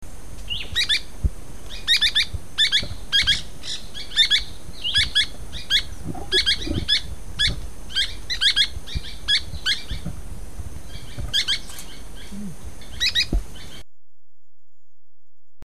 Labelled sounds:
Rusty-backed Spinetail (Cranioleuca vulpina)
- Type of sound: call
- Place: Pantanal do Miranda - MS, Brazil
- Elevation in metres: 100
- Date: 2010-05-20 15:40